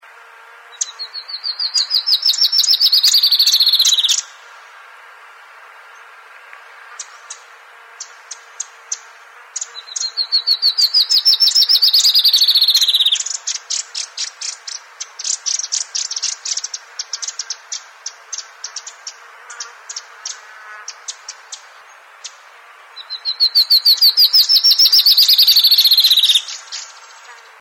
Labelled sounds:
Pale-legged Warbler (Myiothlypis signata)
- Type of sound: song
- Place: Alarachi, Tarija, Bolivia
- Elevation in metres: 1850
- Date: 2004-05-09 7:37